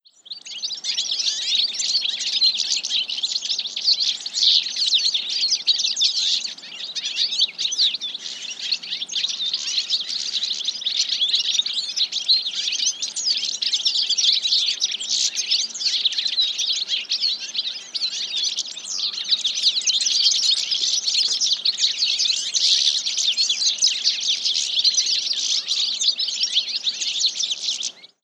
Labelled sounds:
European Goldfinch (Carduelis carduelis)
- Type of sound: call, song
- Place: Umeå stad, Västerbottens län, Sweden
- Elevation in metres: 10
- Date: 2022-01-22 13:00